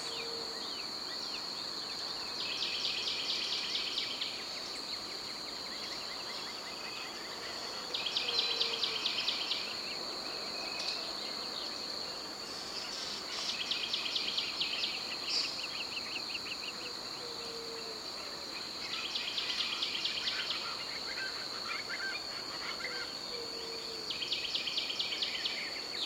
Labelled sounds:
Plain Chachalaca (Ortalis vetula)
- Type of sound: song